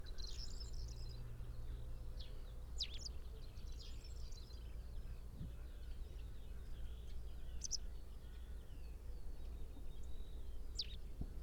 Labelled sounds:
White Wagtail (Motacilla alba)
- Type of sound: call, flight call
- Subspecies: yarrellii
- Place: Ryedale District, (near West Heslerton), North Yorkshire, England, United Kingdom
- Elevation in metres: 160
- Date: 2019-03-19 07:45